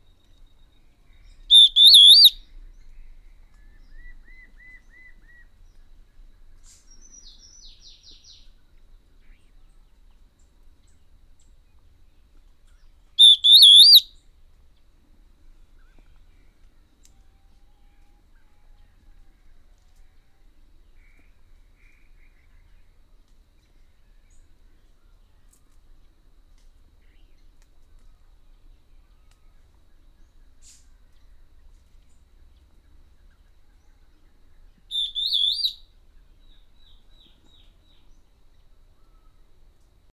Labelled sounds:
Stripe-backed Antbird (Myrmorchilus strigilatus)
- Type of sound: song